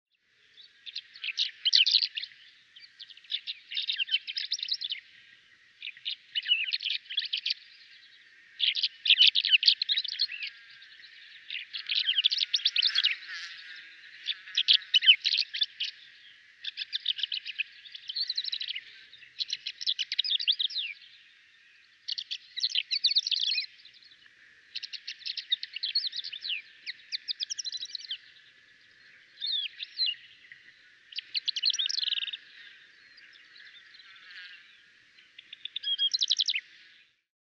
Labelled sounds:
Greater Short-toed Lark (Calandrella brachydactyla)
- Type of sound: song
- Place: Limouse / RN Coussouls de Crau, France
- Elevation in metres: 20
- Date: 2011-05-17